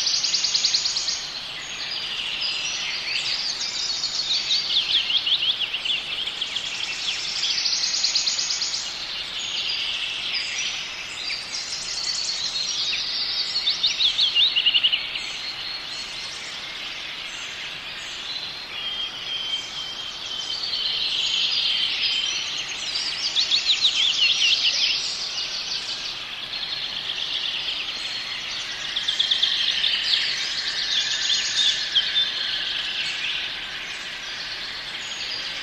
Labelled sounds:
Wood Warbler (Phylloscopus sibilatrix)